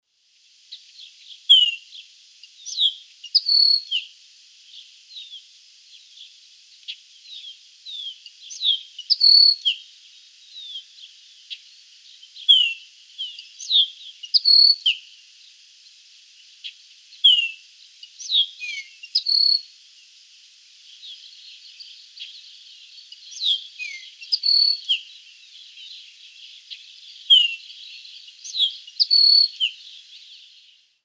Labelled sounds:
Greyish Baywing (Agelaioides badius)
- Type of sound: song
- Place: Saladillo-La Rinconada, Buenos Aires, Argentina
- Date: 2001-10-10